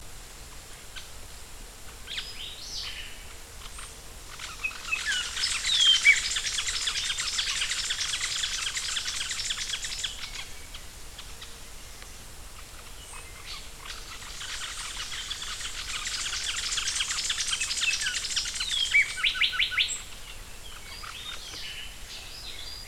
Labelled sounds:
Stripe-headed Sparrow (Peucaea ruficauda)
- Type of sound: song
- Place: Playa de Oro Road, Colima, Mexico
- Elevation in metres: 0
- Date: 2002-03-28 11:00
- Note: ID certainty 100%. (Archiv. tape 143 side B track 8 seq. A)